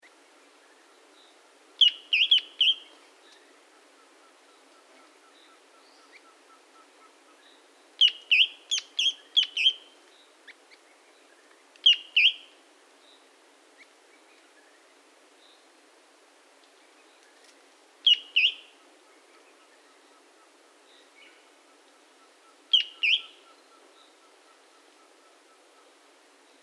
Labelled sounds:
Ferruginous Antbird (Drymophila ferruginea)
- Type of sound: song
- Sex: female, male
- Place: Estação Ecológica de Santa Lúcia, Santa Teresa, Espírito Santo, Brazil
- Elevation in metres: 800
- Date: 2016-08-18 12:00